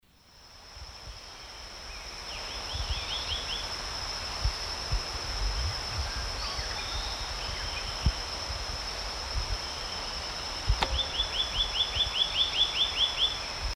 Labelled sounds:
Scrub Greenlet (Hylophilus flavipes)
- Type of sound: song
- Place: Finca La Magnolia, Corregimiento Totumo, Ibague, Tolima, Colombia
- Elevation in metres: 1000
- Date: 1999-08-08 07:00